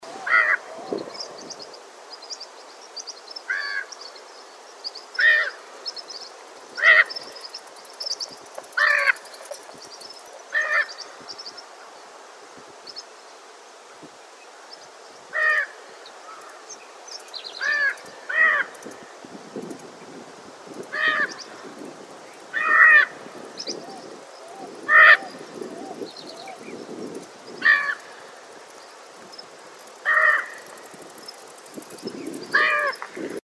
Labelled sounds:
Lear's Macaw (Anodorhynchus leari)
- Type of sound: flight call
- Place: Canudos, Bahia, Brazil
- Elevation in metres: 400
- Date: 2011-08-02